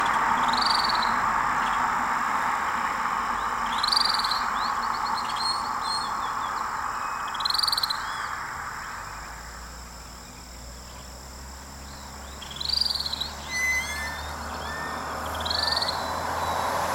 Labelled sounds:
Tropical Kingbird (Tyrannus melancholicus)
- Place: Belmopan, Cayo District, Belize
- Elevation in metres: 60
- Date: 2022-03-26 07:00